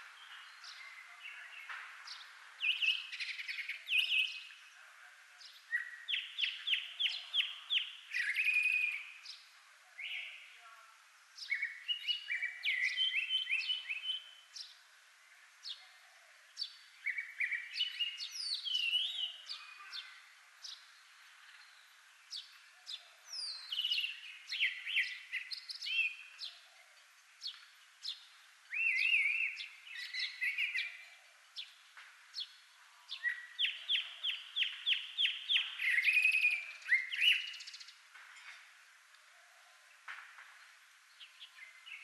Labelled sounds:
Eurasian Tree Sparrow (Passer montanus)